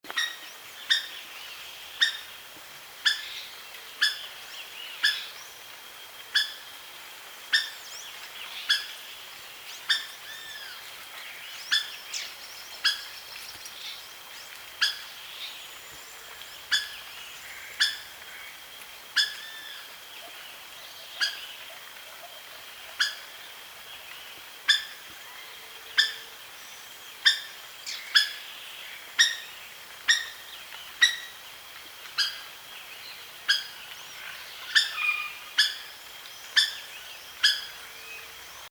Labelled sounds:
Slaty-breasted Wood Rail (Aramides saracura)
- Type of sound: call
- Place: Reserva Ecológica de Guapi Açu (REGUA), RJ, Brazil
- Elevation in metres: 30
- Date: 2017-09-08 06:00
- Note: Calls after an apparent altercation with another individual, after the other had fled, about 40ft away on edge of woodland near wetland